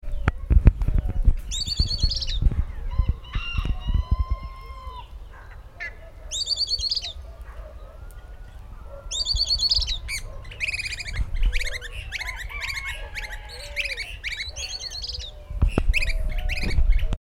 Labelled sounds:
Southern Beardless Tyrannulet (Camptostoma obsoletum)
- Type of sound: call
- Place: Iporá, State of Goiás, Brazil
- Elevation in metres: 650
- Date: 2012-07-26 06:47
- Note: The species were recorded in Chácara Nova Jerusalém. I thank Fernanda A. A. Fernandes to the help during fieldwork